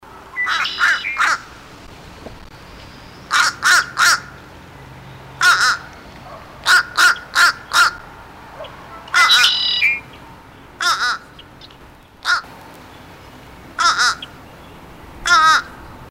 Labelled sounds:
Fish Crow (Corvus ossifragus)
- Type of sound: call
- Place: Robert K. Rees State Park, New Port Richey, Pasco, Florida, United States
- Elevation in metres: 0
- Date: 2013-04-02 08:00